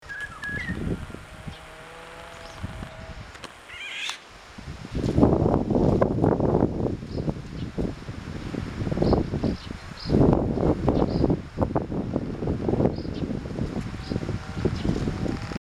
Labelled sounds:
Eurasian Golden Oriole (Oriolus oriolus)
- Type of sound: call, song
- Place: Toky, Pidvolochys'kyi district, Ternopil's'ka oblast, Ukraine
- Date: 2016-07-20 11:31